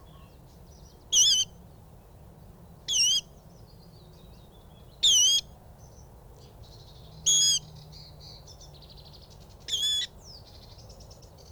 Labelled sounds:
Water Rail (Rallus aquaticus)